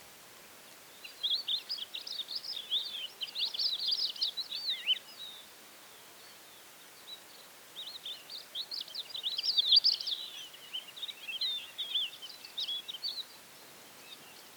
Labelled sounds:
Thekla's Lark (Galerida theklae)